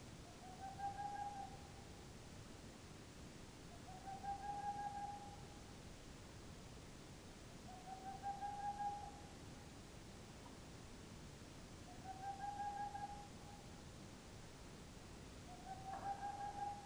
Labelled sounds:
Boreal Owl (Aegolius funereus)
- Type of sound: song